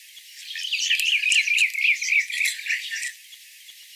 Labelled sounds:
Brown-crowned Tchagra (Tchagra australis)
- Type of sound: song
- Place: Karatu, Arusha Region, Tanzania
- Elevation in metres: 1500
- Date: 2018-06-10 07:30